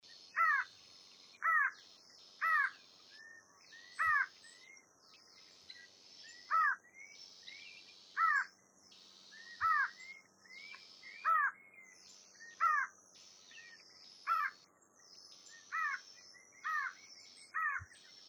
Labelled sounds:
Variable Antshrike (Thamnophilus caerulescens)
- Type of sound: call
- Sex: female
- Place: Jardim Melvi, Praia Grande, São Paulo, Brazil
- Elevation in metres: 10
- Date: 2016-12-28 07:00